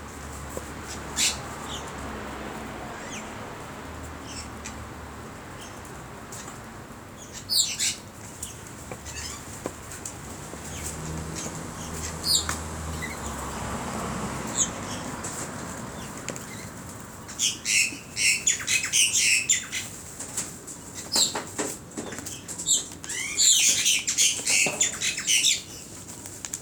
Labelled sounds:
Australian White Ibis (Threskiornis molucca)
- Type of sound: call